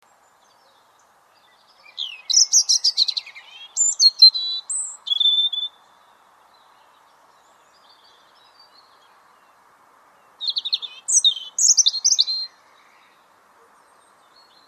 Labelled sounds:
European Robin (Erithacus rubecula)
- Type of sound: call, song
- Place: Margem do Rio Minho, Vila Nova de Cerveira, Viana do Castelo, Portugal
- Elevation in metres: 0
- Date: 2020-02-15 06:42